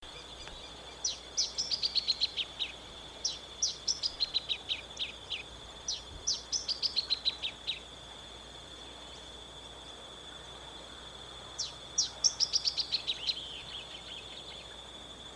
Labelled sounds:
Southern Yellowthroat (Geothlypis velata)
- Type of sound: song
- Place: Lajeado, Lajeado, Rio Grande do Sul, Brazil
- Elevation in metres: 60
- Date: 2014-05-03 07:30